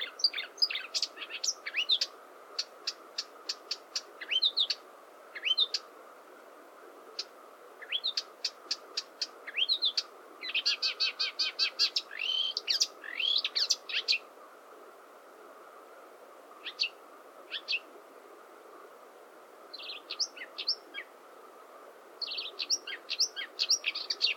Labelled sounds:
Marsh Warbler (Acrocephalus palustris)
- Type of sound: song